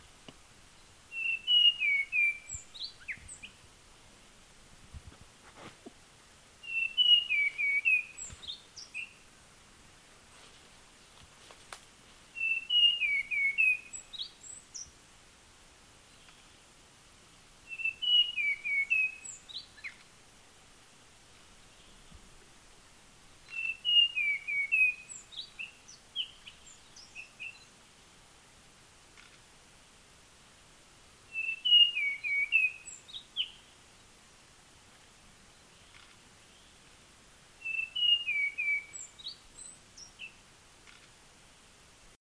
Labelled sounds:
Orange Ground Thrush (Geokichla gurneyi)
- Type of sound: song
- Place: Amahlathi Local Municipality (near Stutterheim), Amatole, Eastern Cape, South Africa
- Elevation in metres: 1000
- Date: 2015-08-22 09:30
- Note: Bird singing from a tree in a forest near a stream